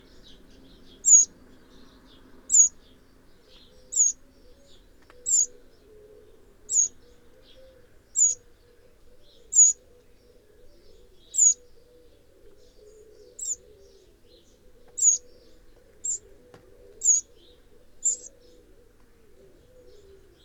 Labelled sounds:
Eurasian Wren (Troglodytes troglodytes)
- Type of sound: begging call, call
- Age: juvenile
- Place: Ryedale District (near Helperthorpe), North Yorkshire, England, United Kingdom
- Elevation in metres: 80
- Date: 2014-07-20 08:27
- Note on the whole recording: Wren fledgling calls ... just left nest ... not filtered ... parabolic